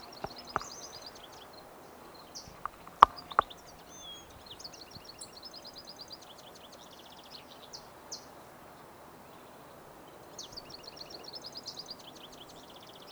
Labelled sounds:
European Goldfinch (Carduelis carduelis)
- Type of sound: song